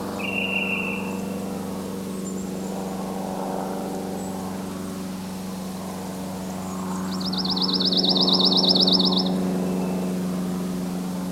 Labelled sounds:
Pine Warbler (Setophaga pinus)
- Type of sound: song